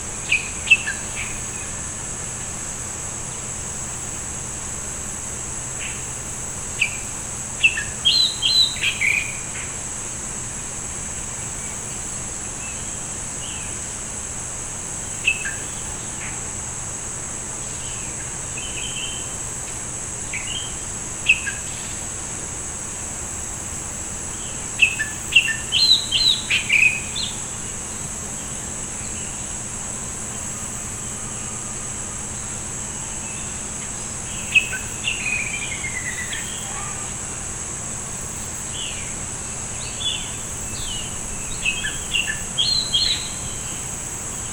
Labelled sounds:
Carolinian Reed Warbler (Acrocephalus syrinx)
- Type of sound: song